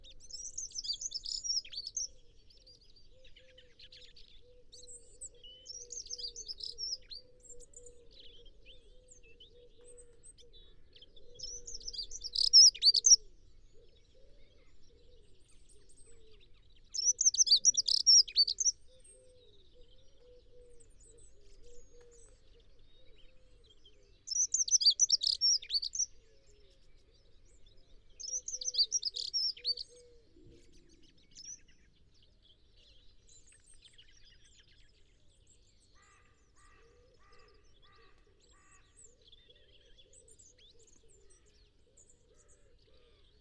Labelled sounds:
Dunnock (Prunella modularis)
- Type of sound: song
- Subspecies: occidentalis
- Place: Ryedale District (near Helperthorpe), North Yorkshire, England, United Kingdom
- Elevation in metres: 80
- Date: 2018-03-20 05:07